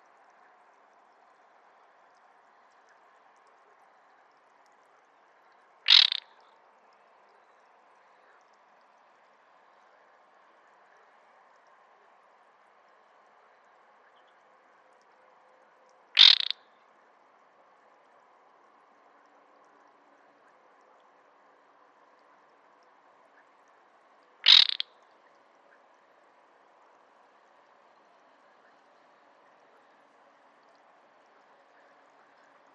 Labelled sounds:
Baillon's Crake (Zapornia pusilla)
- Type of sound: female song? or short male song?